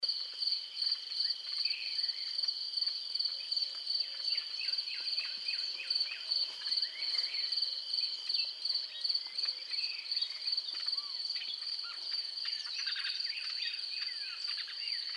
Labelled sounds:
Hooded Oriole (Icterus cucullatus)
- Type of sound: call, dawn song
- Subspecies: nelsoni
- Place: Portal, Arizona, United States
- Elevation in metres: 1400
- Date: 2015-07-04 04:52